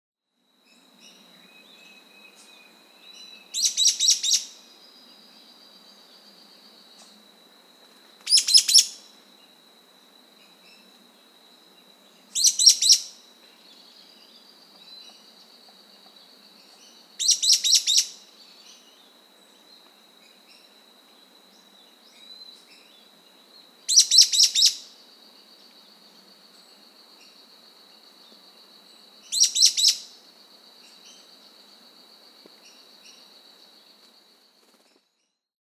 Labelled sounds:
Black-billed Scythebill (Campylorhamphus falcularius)
- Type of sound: song
- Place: Fazenda montes claros, Sao Jose dos Campos, state of Sao Paulo, Brazil
- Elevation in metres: 700
- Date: 2012-05-06 11:00